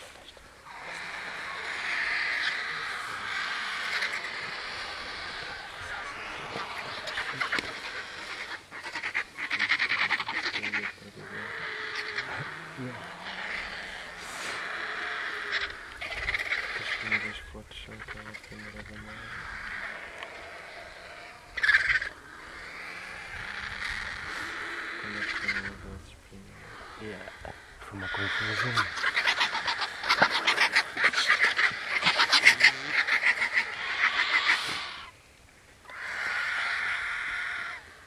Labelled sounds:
Griffon Vulture (Gyps fulvus)
- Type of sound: call